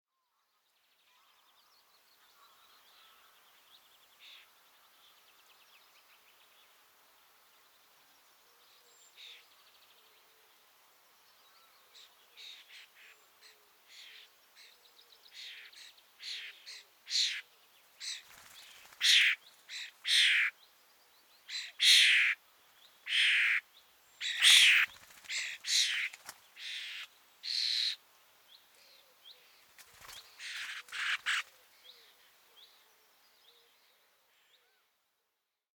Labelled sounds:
Common Starling (Sturnus vulgaris)
- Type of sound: begging call
- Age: juvenile
- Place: Skåraviken, Nyköping Municipality, Södermanlands län, Sweden
- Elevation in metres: 20
- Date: 2022-06-07
- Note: grupo de jóvenes aún parcialmente alimentados por sus padres. grabado en un pequeño bosquete en área abierta cerca de una gran laguna